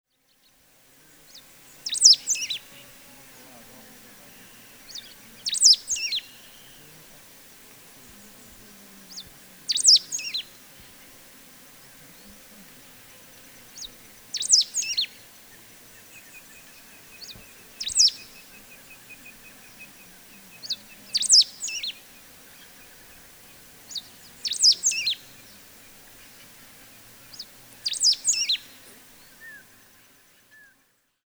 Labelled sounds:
Serra Finch (Embernagra longicauda)
- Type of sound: canto
- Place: Reserva da SAVE, Brazil
- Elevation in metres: 760
- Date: 2018-04-03 07:30